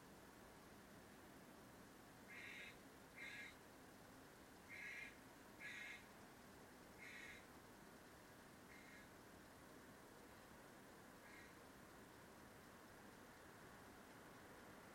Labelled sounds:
Hooded Crow (Corvus cornix)
- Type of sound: call